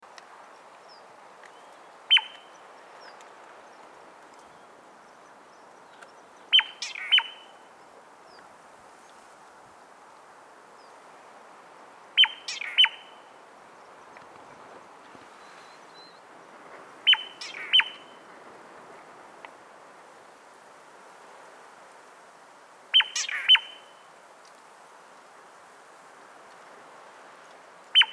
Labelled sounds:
Crimson-breasted Shrike (Laniarius atrococcineus)
- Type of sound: song
- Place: Polokwane Game Reserve, Polokwane, Limpopo, South Africa
- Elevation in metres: 1300
- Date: 2019-10-29 17:24